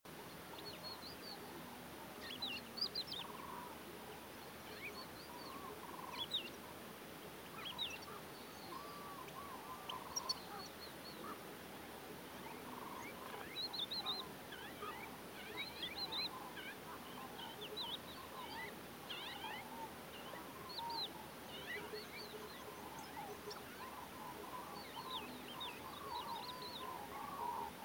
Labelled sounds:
Crested Lark (Galerida cristata)
- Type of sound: call
- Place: Tierra de Trujillo (near La Aldea del Obispo), Cáceres, Extremadura, Spain
- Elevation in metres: 400
- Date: 2019-01-13 8:33